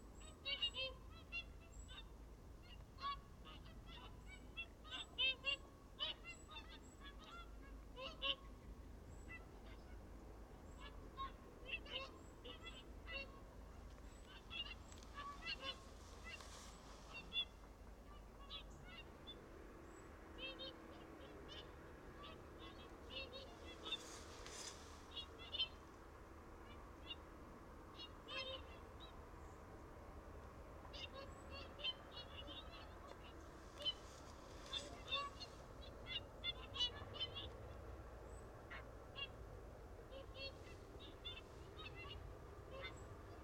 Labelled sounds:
Whooper Swan (Cygnus cygnus)
- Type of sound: call